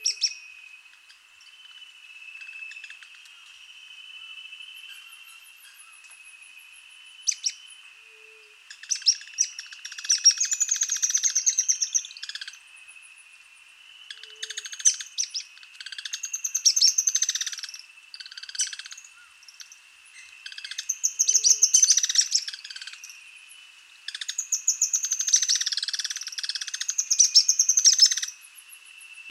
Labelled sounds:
Streak-capped Spinetail (Cranioleuca hellmayri)
- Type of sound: song